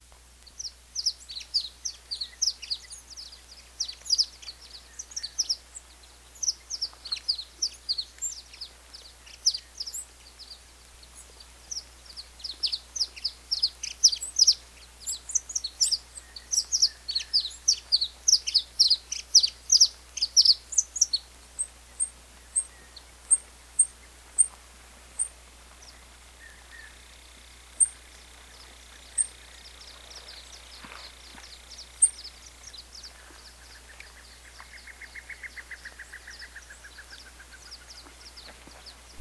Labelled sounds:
Glossy Flowerpiercer (Diglossa lafresnayii)
- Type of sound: song
- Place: Finca el Vergel, Vereda Toche, limite entre Cajamarca y Salento entre Quindio y Tolima, Colombia
- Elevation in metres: 3600
- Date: 2008-05-02 06:20
- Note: Ref OHM025A 0842. Un individuo en arbustos bajos, en subparamo. 20m del Mic. Vocalización Natural. Camino hacia la Primavera. Grabaciones realizadas en compañía de Diego Duque Montoya